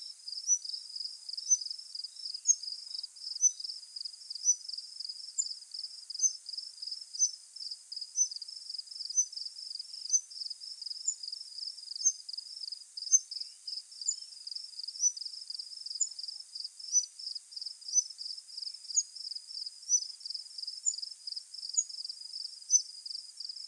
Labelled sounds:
Blue-throated Mountaingem (Lampornis clemenciae)
- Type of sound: song